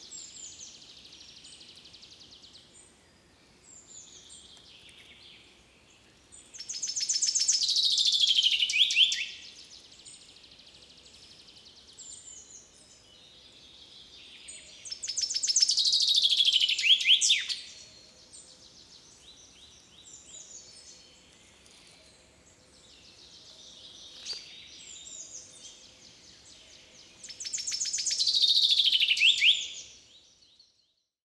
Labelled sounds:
Common Chaffinch (Fringilla coelebs)
- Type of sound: song